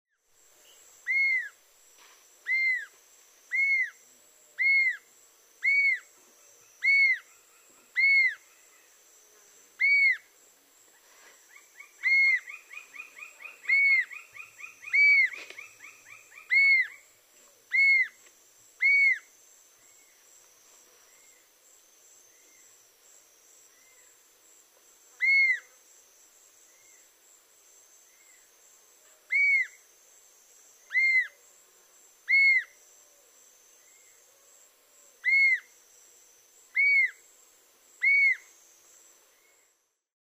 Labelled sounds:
Bronzy Jacamar (Galbula leucogastra)